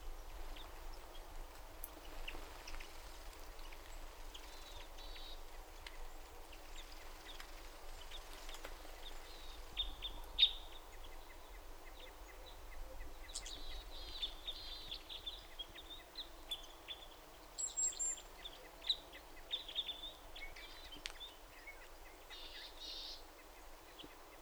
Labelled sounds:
Red Crossbill (Loxia curvirostra)